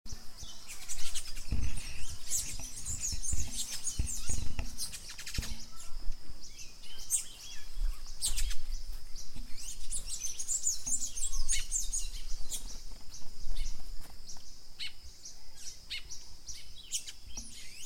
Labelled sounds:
Palm Tanager (Thraupis palmarum)
- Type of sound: call
- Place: San Vicente de Chucurí, Santander, Colombia
- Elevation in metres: 1600
- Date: 2015-01-23 08:30